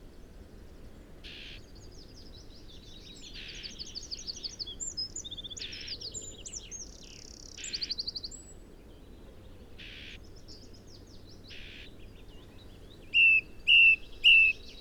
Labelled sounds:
Song Thrush (Turdus philomelos)
- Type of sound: song